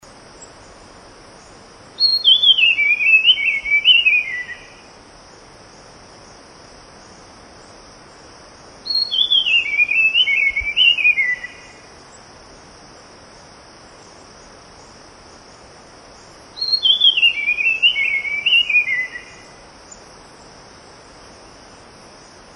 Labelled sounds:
Flame-templed Babbler (Dasycrotapha speciosa)
- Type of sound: Song
- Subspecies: speciosa
- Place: Casaroro falls, Valencia, Negros Oriental, Philippines
- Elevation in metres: 590
- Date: 2010-04-30 12:17